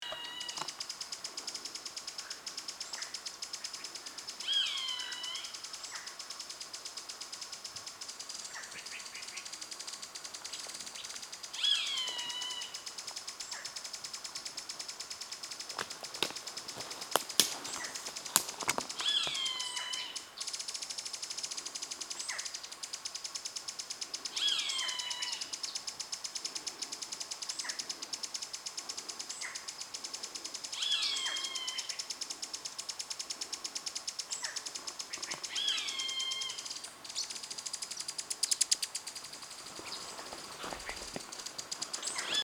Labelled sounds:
Violet-capped Woodnymph (Thalurania glaucopis)
- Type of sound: call
- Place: Mata Grande, Luminárias, Minas Gerais., Brazil
- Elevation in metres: 1